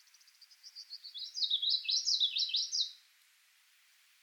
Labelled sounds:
Common Yellowthroat (Geothlypis trichas)
- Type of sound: song
- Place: North Carolina (near Manns Harbor), Dare County, North Carolina, United States
- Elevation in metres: 0
- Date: 2017-04-04 10:30